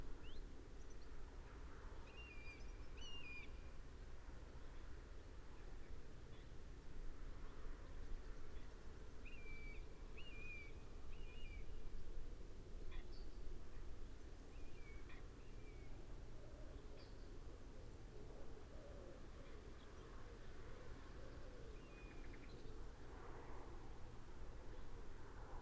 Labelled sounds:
Common Buzzard (Buteo buteo)
- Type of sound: call, flight call
- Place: Ryedale District (near West Lutton), North Yorkshire, England, United Kingdom
- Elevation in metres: 100
- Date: 2021-08-18 07:32